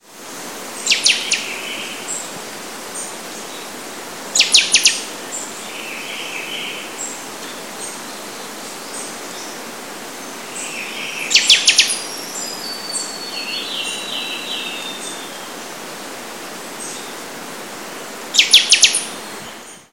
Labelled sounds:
Buffy-fronted Seedeater (Sporophila frontalis)
- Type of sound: song
- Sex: male
- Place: São Francisco Xavier, São José dos Campos, São Paulo state, Brazil
- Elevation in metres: 1600
- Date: 2013-08-23 09:00
- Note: Male singing in the primary forest